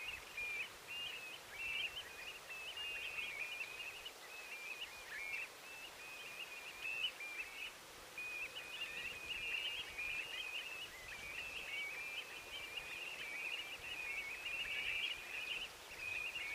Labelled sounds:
Common Ringed Plover (Charadrius hiaticula)